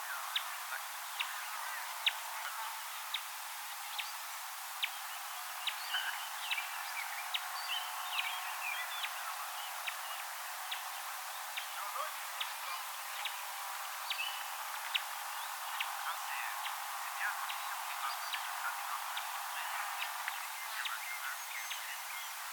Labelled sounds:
Grey Wren-Warbler (Calamonastes simplex)
- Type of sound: call
- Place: Babati, Manyara Region, Tanzania
- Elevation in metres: 950
- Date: 2018-06-13 12:00
- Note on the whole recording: At a picnic stop on the road to Tarangire